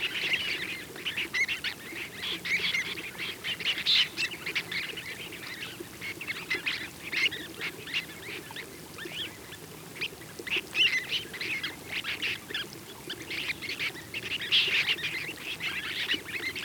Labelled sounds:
Dunlin (Calidris alpina)
- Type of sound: call